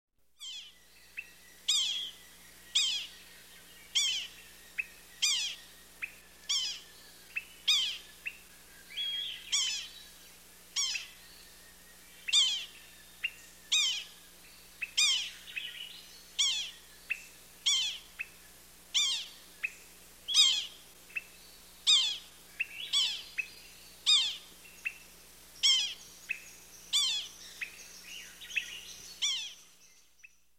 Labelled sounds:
Yellow-bellied Sapsucker (Sphyrapicus varius)
- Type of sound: call
- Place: Peace River C (near Charlie Lake), Peace River, British Columbia, Canada
- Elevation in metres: 700
- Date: 1986-07-07 09:30